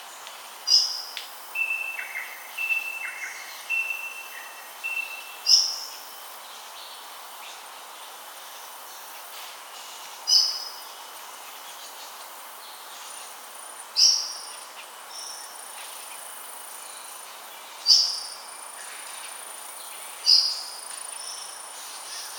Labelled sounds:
Siberian Blue Robin (Larvivora cyane)
- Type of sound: call
- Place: Bukit Timah Nature Reserve, Singapore
- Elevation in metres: 100
- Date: 2020-11-11 07:35